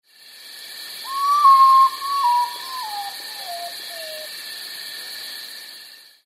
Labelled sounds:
Common Potoo (Nyctibius griseus)
- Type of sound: song
- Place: PRN Barbas-Bremen // Circuito Turistico Sur Oriente, Pereira, Risaralda, Colombia
- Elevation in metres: 2000
- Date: 2019-08-23 23:30